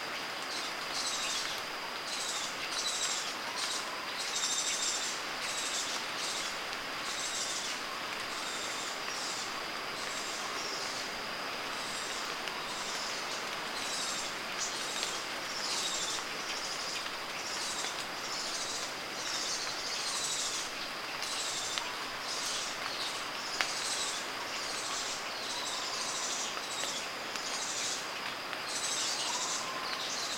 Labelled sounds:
Yunnan Fulvetta (Alcippe fratercula)
- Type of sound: call